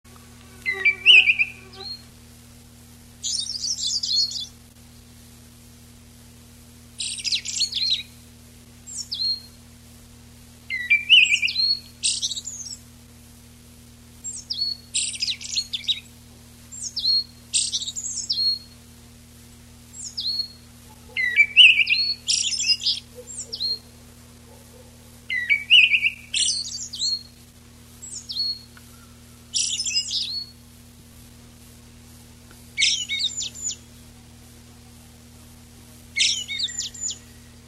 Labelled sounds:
Eyebrowed Thrush (Turdus obscurus)
- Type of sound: song
- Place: Irkutsky District, Irkutskaya oblast', Russian Federation
- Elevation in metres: 600
- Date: 1991-06-19 19:30